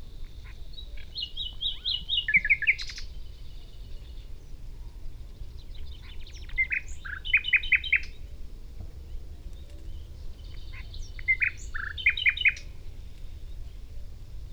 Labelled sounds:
Common Nightingale (Luscinia megarhynchos)
- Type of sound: song